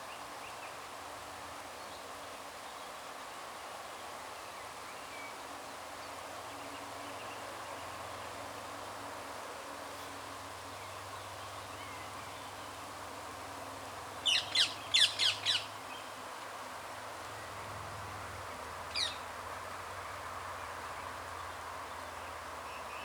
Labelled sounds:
Rose-ringed Parakeet (Psittacula krameri)